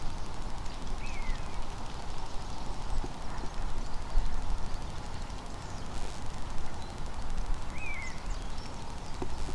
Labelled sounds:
Common Buzzard (Buteo buteo)
- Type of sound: flight call
- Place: Great Britain (near Markyate), Hertfordshire, England, United Kingdom
- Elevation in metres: 160
- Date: 2021-01-09 11:00